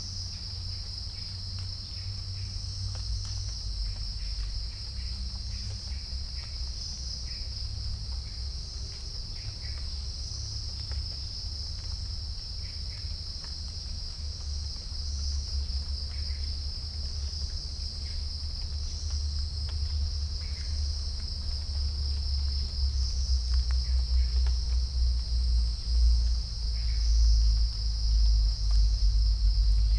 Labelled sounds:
Yellow-vented Bulbul (Pycnonotus goiavier)
- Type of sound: song
- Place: EFFORTS project, Oil palm plots, Sumatra, Jambi, Indonesia
- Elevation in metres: 70
- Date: 2017-09-01 07:30
- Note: One male on oil palm plantation. Foraging stratum unknown, probably understory. Recording distance was 30 meters. Recorded by Kevin Darras during EFFORTS project. Identified by Andres Angulo R